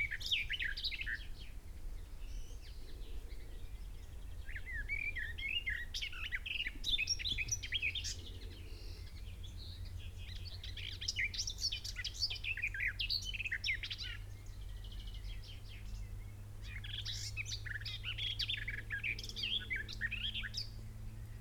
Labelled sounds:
Garden Warbler (Sylvia borin)
- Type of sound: song